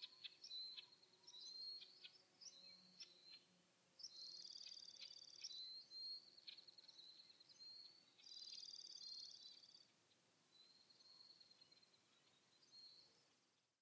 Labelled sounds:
Rusty Blackbird (Euphagus carolinus)